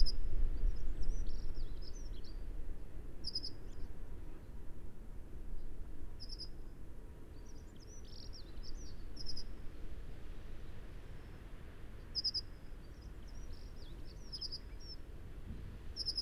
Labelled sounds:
Dunnock (Prunella modularis)
- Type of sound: call